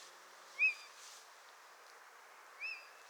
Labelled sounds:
Little Owl (Athene noctua)
- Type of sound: call, song
- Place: Fontenay-Saint-Père, Yvelines, Île-de-France, France
- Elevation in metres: 90
- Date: 2020-03-14 20:30